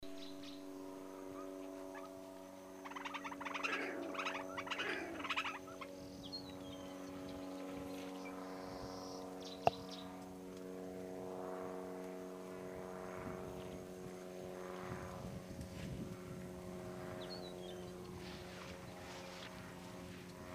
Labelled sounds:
Black Crake (Zapornia flavirostra)
- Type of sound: call
- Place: Mbamba Bay, Lake Victoria, Uganda
- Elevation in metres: 1133
- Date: 2010-07-05 13:25
- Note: location approximate